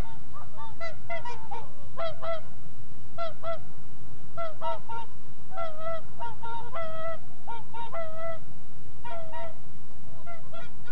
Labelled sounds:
Whooper Swan (Cygnus cygnus)
- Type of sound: nocturnal flight call